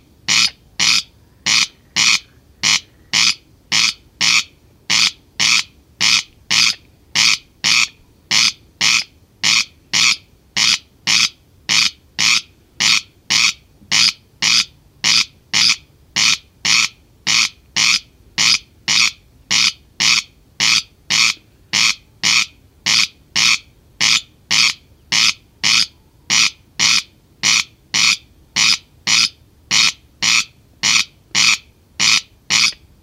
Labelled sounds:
Corn Crake (Crex crex)
- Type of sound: song